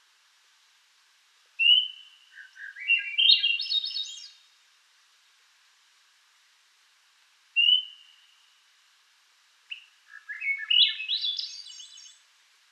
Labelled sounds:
Swainson's Thrush (Catharus ustulatus)